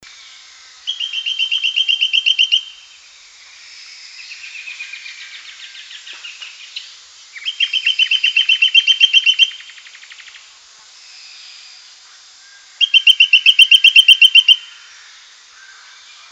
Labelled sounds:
Trilling Gnatwren (Ramphocaenus melanurus)
- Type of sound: song
- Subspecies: albiventris
- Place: Fredberg logging road, Sipaliwini, Suriname
- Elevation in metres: 90
- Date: 2019-07-27 09:27
- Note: Birds some 15m up in mixed broad-leaved forest